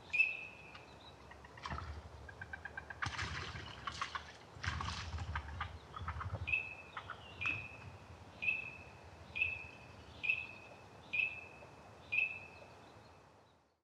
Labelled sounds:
Eurasian Teal (Anas crecca)
- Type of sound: call